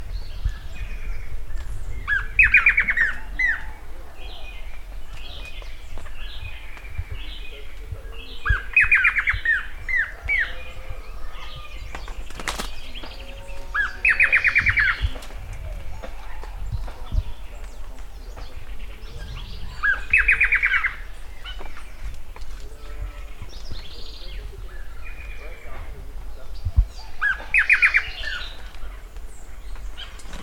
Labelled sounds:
Blackish Antbird (Cercomacroides nigrescens)
- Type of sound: song
- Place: Huicungo, Mariscal Cáceres Province, San Martin, Peru
- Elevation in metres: 2000
- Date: 2022-07-11 07:30
- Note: edge between chacra and forest